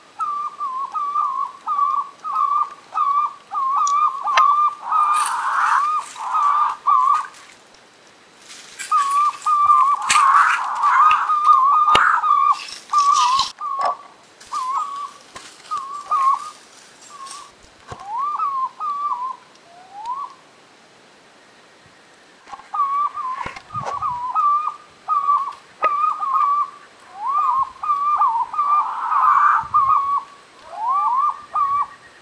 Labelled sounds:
Purple-throated Fruitcrow (Querula purpurata)
- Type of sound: song
- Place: Porto Franco, Maranhão Ecopousada Brasil, Brazil
- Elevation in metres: 280
- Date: 2019-07-13 16:50